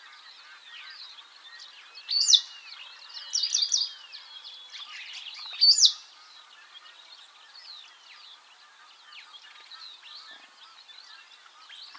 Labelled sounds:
Cape Wagtail (Motacilla capensis)
- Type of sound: call